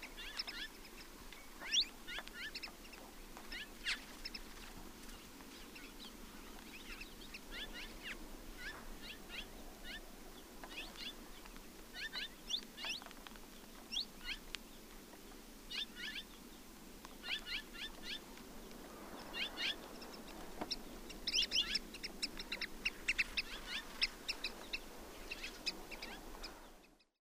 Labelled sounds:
Mongolian Finch (Bucanetes mongolicus)
- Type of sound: call